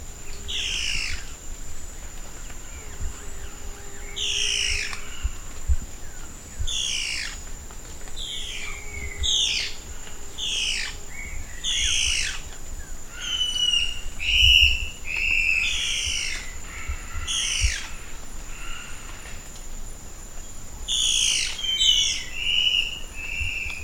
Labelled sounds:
Black-spotted Bare-eye (Phlegopsis nigromaculata)
- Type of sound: call, song
- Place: Vitória do Xingu, Pará, Brazil
- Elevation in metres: 90
- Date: 2021-11-03 07:30